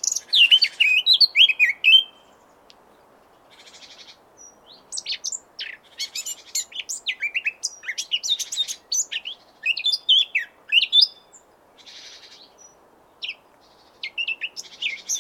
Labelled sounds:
Eurasian Blackcap (Sylvia atricapilla)
- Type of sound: song